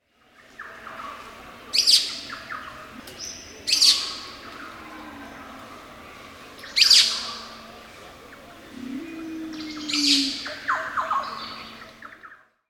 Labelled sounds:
White-bellied Cuckooshrike (Coracina papuensis)
- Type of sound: call
- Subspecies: hypoleuca
- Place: Middle Point, Northern Territory, Australia
- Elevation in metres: 0
- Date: 2012-10-25 08:30